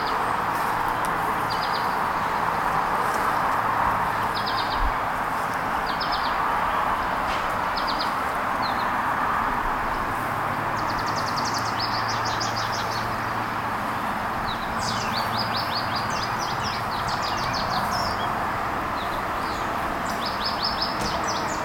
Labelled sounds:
American Goldfinch (Spinus tristis)